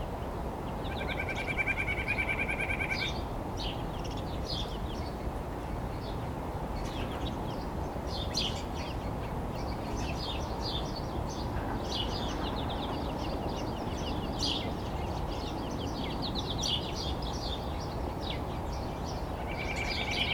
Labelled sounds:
White-breasted Nuthatch (Sitta carolinensis)